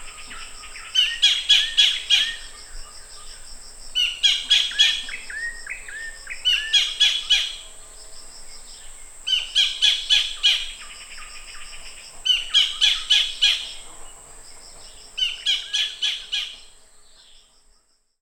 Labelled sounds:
Collared Kingfisher (Todiramphus chloris)
- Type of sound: song